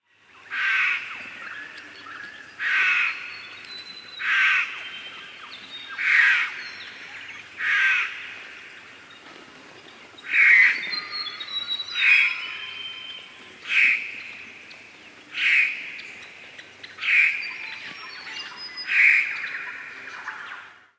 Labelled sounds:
Satin Bowerbird (Ptilonorhynchus violaceus)
- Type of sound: call
- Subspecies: violaceus
- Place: Dunn's Swamp, near Rylstone, NSW, Australia
- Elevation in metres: 650
- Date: 2014-11-04 08:30